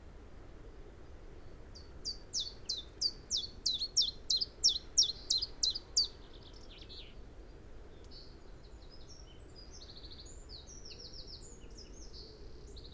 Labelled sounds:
Common Chiffchaff (Phylloscopus collybita)
- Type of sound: song